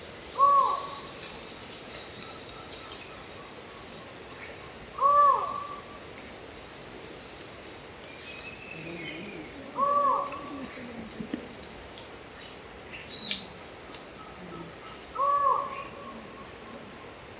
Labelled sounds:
Collared Forest Falcon (Micrastur semitorquatus)
- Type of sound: call
- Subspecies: semitorquatus
- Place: Parque Natural Municipal Atalaia, Macaé, Rio de Janeiro, Brazil
- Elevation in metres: 50
- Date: 2023-06-10 11:15